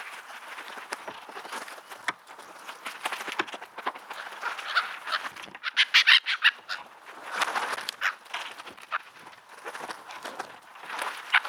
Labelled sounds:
Black-headed Gull (Chroicocephalus ridibundus)
- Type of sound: call